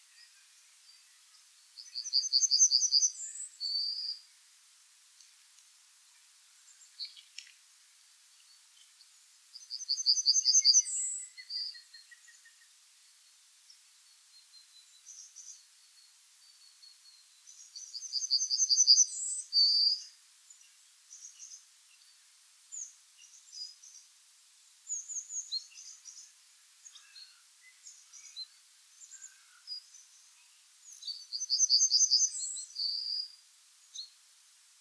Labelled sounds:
Yellowhammer (Emberiza citrinella)
- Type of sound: song